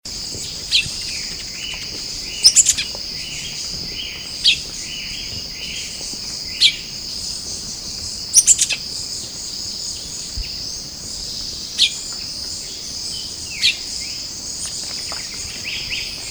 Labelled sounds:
Lemon-rumped Tanager (Ramphocelus icteronotus)
- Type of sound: call, song
- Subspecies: icteronotus
- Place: 20km NNE Pedro Vicente Maldonado, Imbabura, Ecuador
- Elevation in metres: 500
- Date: 1997-07-15 06:15
- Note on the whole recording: Natural vocalizations in dense second growth thickets about 2-3m